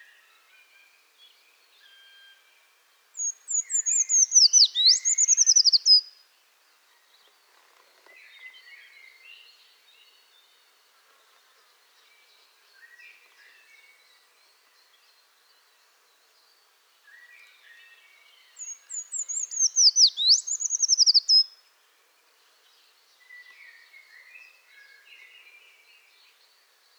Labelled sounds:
Eurasian Treecreeper (Certhia familiaris)
- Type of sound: song